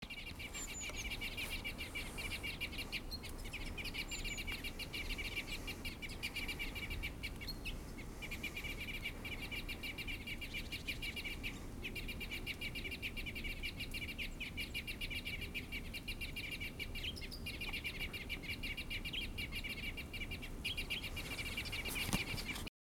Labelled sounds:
Red Crossbill (Loxia curvirostra)
- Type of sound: call, flight call
- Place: Dubna, Gorod Dubna, Moskovskaya oblast', Russian Federation
- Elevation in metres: 120
- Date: 2023-12-07 10:52